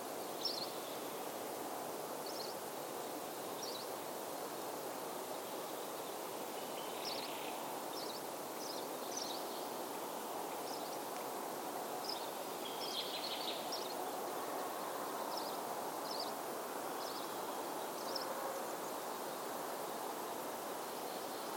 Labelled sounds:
Two-barred Warbler (Phylloscopus plumbeitarsus)
- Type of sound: song